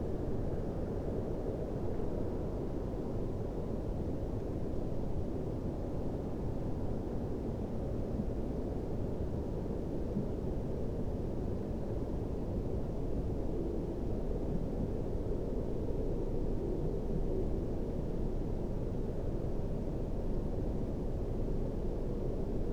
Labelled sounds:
Ural Owl (Strix uralensis)
- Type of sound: song